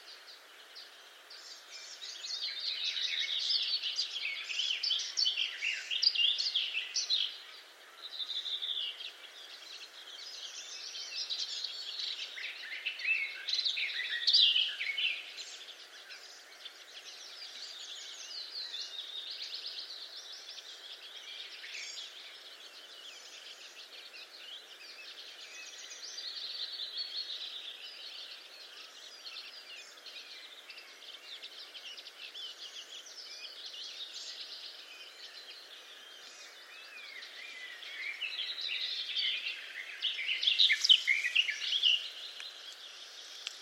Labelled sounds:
Garden Warbler (Sylvia borin)
- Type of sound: song